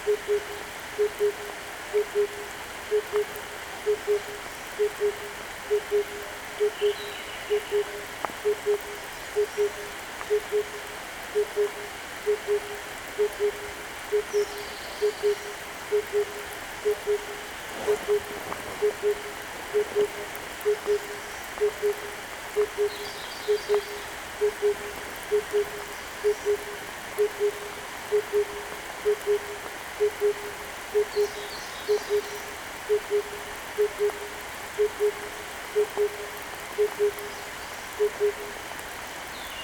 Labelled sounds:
Oriental Cuckoo (Cuculus optatus)
- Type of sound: song